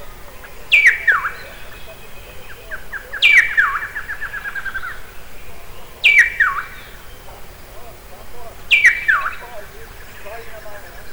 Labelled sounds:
Rosy Thrush-tanager (Rhodinocichla rosea)
- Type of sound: song